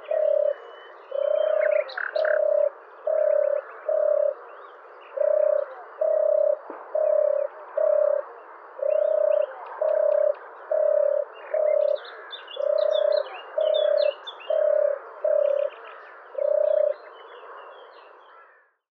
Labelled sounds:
European Turtle Dove (Streptopelia turtur)
- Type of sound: song